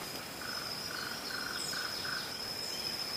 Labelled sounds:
Surucua Trogon (Trogon surrucura)
- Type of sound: call
- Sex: male
- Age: adult
- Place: Parque Estadual da Serra Dourada, Mossâmedes, Goiás, Brazil
- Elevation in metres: 950
- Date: 2023-12-23 7:37
- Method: in the hand